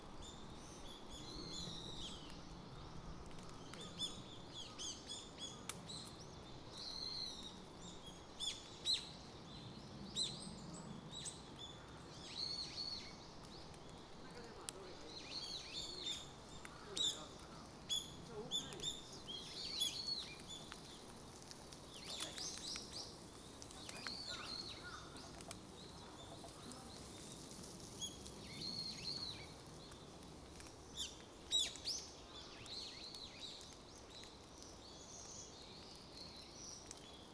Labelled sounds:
Brown-eared Bulbul (Hypsipetes amaurotis)
- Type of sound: call
- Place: Tokyo, Japan
- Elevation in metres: 40
- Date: 2022-12-06 10:00